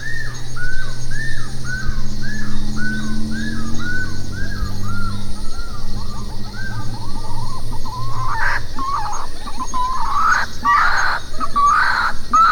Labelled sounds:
Pale-vented Bush-hen (Amaurornis moluccana)
- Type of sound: duet